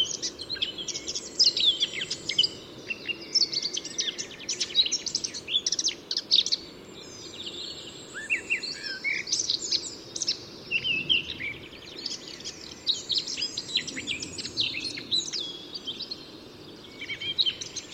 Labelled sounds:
Garden Warbler (Sylvia borin)
- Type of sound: song